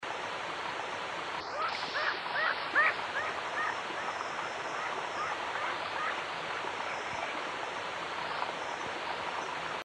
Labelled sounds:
Vinaceous-breasted Amazon (Amazona vinacea)
- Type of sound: call
- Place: Serra da Bocaina, São José do Barreiro, São Paulo, Brazil
- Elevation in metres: 1540
- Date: 1998-01-22 18:20